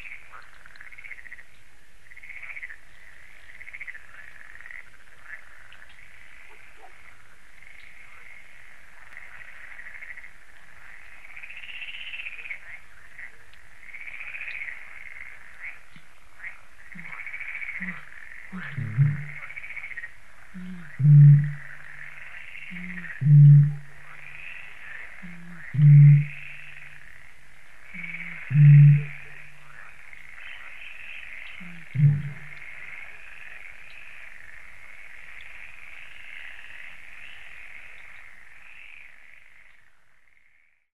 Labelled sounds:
Eurasian Bittern (Botaurus stellaris)
- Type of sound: song